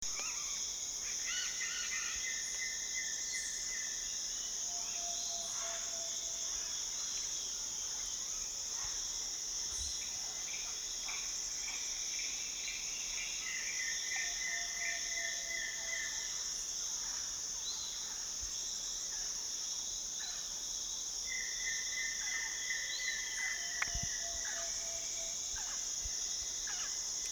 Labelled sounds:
Goeldi's Antbird (Myrmeciza goeldii)
- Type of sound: song
- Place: Manoel Urbano, Rio Purus, Seringal Oiapoque, Brazil
- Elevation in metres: 200
- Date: 2014-10-01 05:50